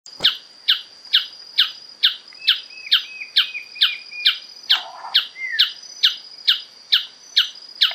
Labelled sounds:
Planalto Tapaculo (Scytalopus pachecoi)
- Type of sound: song
- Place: Cañaveral bajo mirador al río Yabotí, Parque Provincial Moconá, Misiones, Argentina
- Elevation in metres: 260
- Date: 2017-09-23 08:28